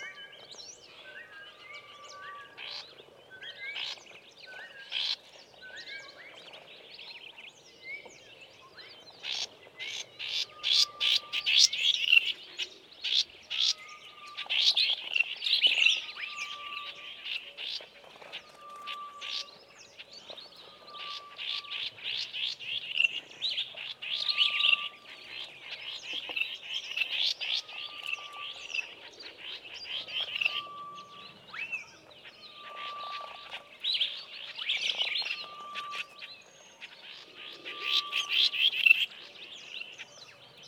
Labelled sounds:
Cape Batis (Batis capensis)
- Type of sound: song